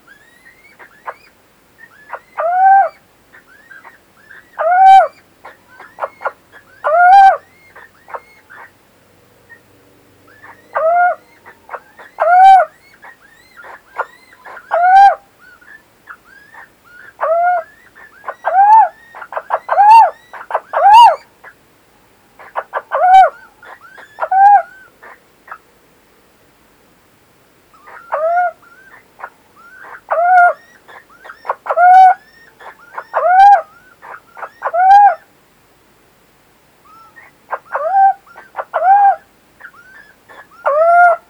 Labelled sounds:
Little Owl (Athene noctua)